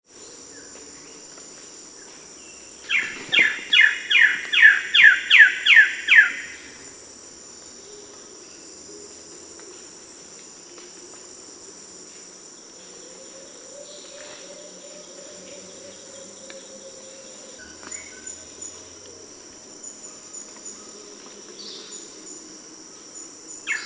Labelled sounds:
Magnificent Bird-of-paradise (Diphyllodes magnificus)
- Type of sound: call
- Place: Nimbokrang, Papua, New Guinea, Indonesia
- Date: 2009-07-15
- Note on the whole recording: Male call from canopy